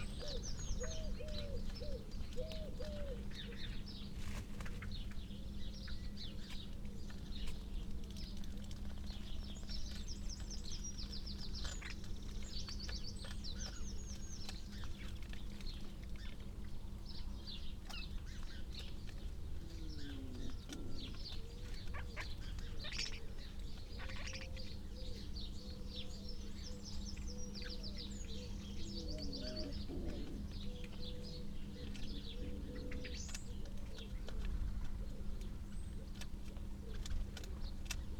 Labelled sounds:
Common Starling (Sturnus vulgaris)